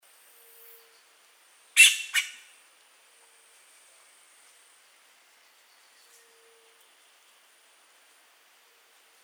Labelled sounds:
Pale-crested Woodpecker (Celeus lugubris)
- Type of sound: song
- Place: La Habana, El Cutal, Beni dept., Bolivia
- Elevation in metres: 150
- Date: 2014-09-06 11:30
- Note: Response to playback from a male perched about 12m up in semi-humid gallery forest